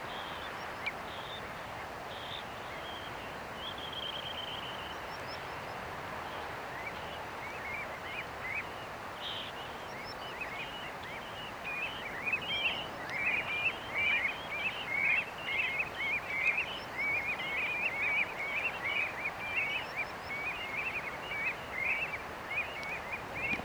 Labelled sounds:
Dunlin (Calidris alpina)
- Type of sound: flight call, nocturnal flight call, song
- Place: Ouessant, Finistère, Bretagne, France
- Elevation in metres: 30
- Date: 2020-08-16 01:00